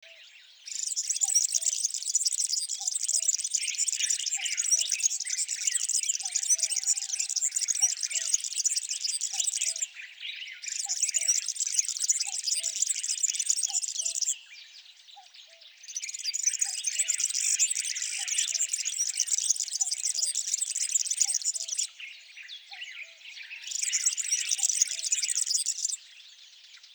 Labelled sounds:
European Serin (Serinus serinus)
- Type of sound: song
- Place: Ouarzazate Province, Souss-Massa-Draa, Morocco
- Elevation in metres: 1500
- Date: 1993-05-03 06:00